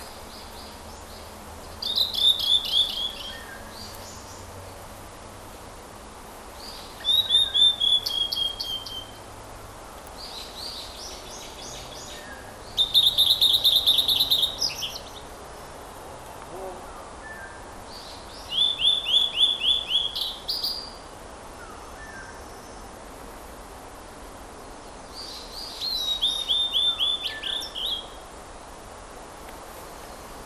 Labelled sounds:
Blue-and-white Flycatcher (Cyanoptila cyanomelana)
- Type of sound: song
- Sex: male
- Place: Wolpyeong-dong area, West Daejeon, South Korea
- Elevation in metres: 50
- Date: 2014-05-05 07:30